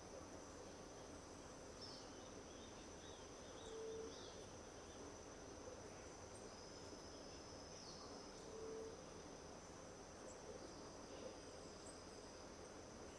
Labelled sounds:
Guayaquil Woodpecker (Campephilus gayaquilensis)